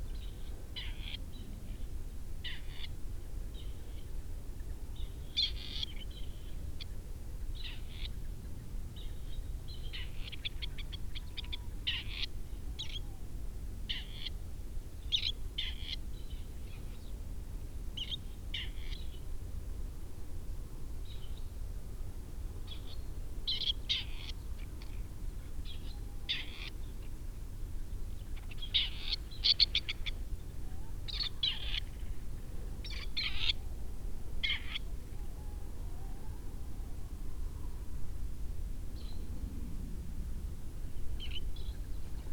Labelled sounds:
Grey Partridge (Perdix perdix)